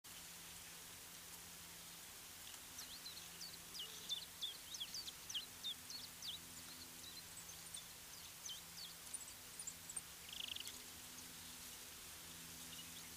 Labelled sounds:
Common Chiffchaff (Phylloscopus collybita)
- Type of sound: call, song
- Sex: male
- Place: brazo del este, sevilla, andalucía, Spain
- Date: 2016-01-22